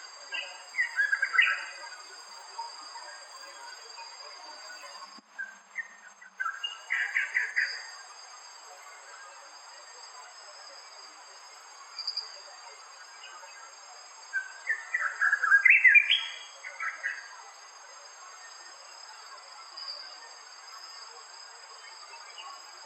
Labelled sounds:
Little Greenbul (Eurillas virens)
- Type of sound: song